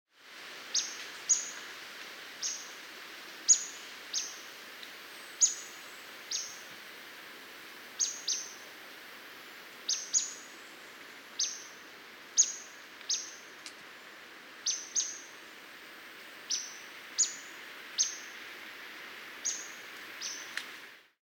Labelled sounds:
Acadian Flycatcher (Empidonax virescens)
- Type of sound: call
- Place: Pipeline road, Panama
- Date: 2015-02-25 10:00